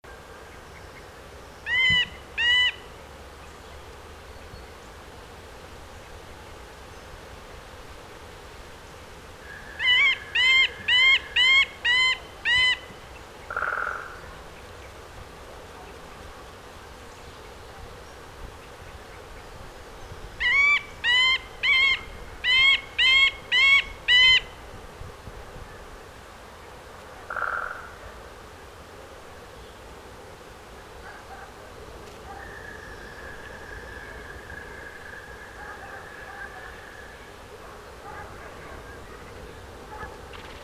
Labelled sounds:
Middle Spotted Woodpecker (Dendrocoptes medius)
- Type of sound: alarm call, song
- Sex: male
- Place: Łomianki (near Gmina Łomianki), Warsaw West County, Masovian Voivodeship, Poland
- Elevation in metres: 80
- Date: 2013-04-10 13:00